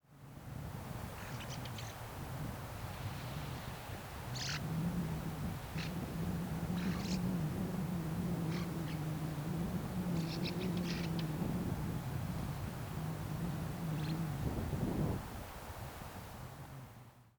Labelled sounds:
Ring Ouzel (Turdus torquatus)
- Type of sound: call
- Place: Gäfner Höhe, Laterns, Vorarlberg, Austria
- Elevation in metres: 1800
- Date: 2021-10-20 07:10
- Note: mountain pass, 1790m asl, "DawnMig"